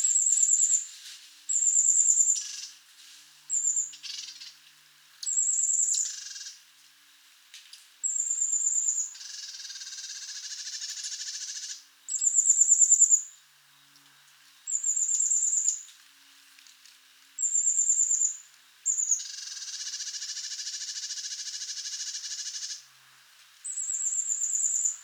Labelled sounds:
Bridled Titmouse (Baeolophus wollweberi)
- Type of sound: call